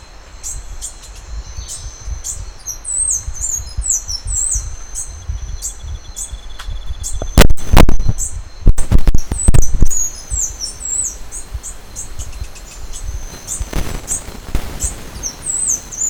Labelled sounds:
Orange-billed Sparrow (Arremon aurantiirostris)
- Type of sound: song